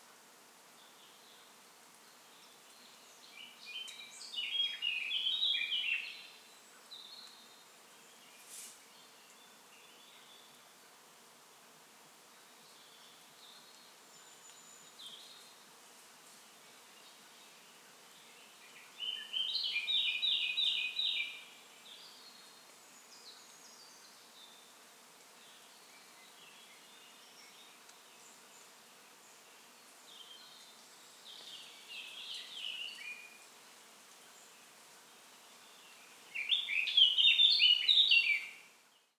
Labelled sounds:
Eurasian Blackcap (Sylvia atricapilla)
- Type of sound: song